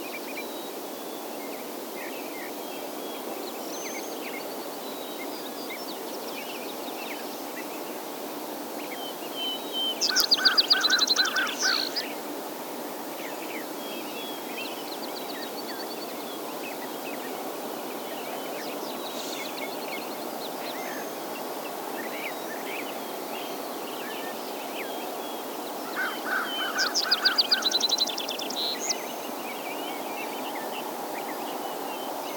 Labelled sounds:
Vesper Sparrow (Pooecetes gramineus)